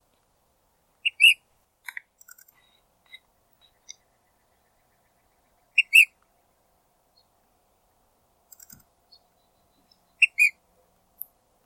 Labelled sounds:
Ash-throated Flycatcher (Myiarchus cinerascens)
- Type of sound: song
- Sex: male
- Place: Picacho, Pinal County, Arizona, United States
- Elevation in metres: 550
- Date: 2019-04-03 07:00